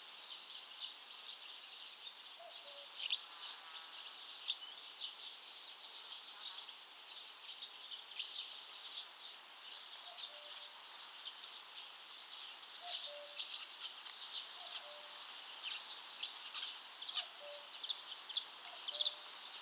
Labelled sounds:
Eurasian Tree Sparrow (Passer montanus)